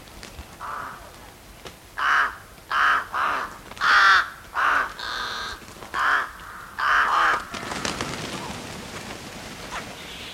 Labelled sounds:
Rook (Corvus frugilegus)
- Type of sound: call